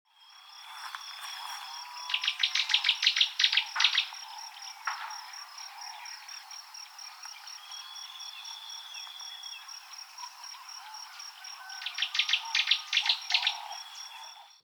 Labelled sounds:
Grey-backed Camaroptera (Camaroptera brevicaudata)
- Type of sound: call
- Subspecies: griseigula
- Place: Maasai Education Centre, Narok County, Kenya
- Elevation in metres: 1900
- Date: 2017-03-24 08:00